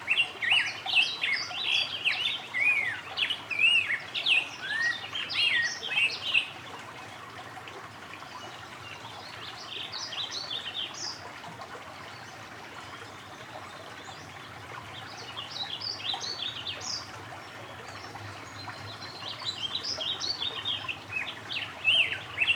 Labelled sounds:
Black-headed Grosbeak (Pheucticus melanocephalus)
- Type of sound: song